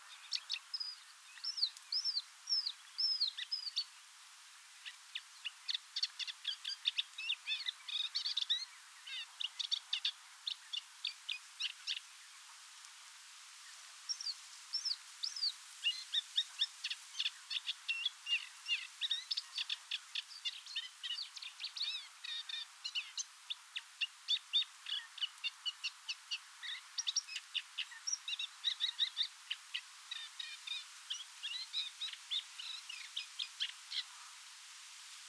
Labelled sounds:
Moustached Warbler (Acrocephalus melanopogon)
- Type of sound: song